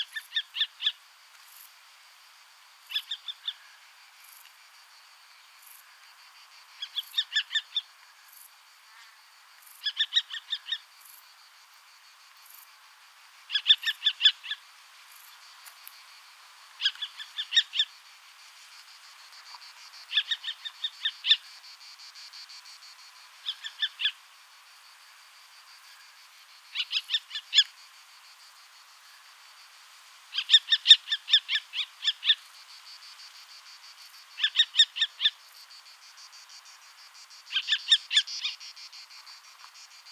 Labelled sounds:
Common Kestrel (Falco tinnunculus)